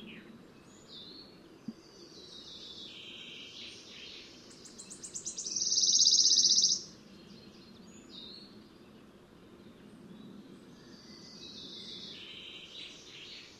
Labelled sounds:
Wood Warbler (Phylloscopus sibilatrix)
- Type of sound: song